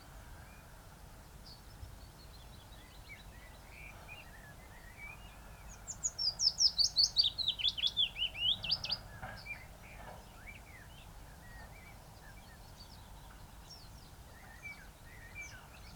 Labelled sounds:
Willow Warbler (Phylloscopus trochilus)
- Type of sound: song